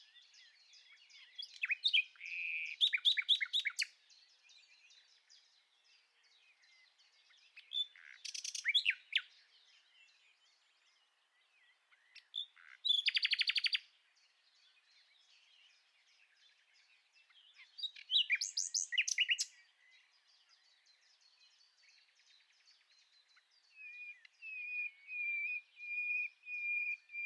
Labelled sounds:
Common Nightingale (Luscinia megarhynchos)
- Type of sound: song
- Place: Bernissart, Hainaut, Région wallonne, Belgium
- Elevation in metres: 20
- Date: 2015-05-26 06:30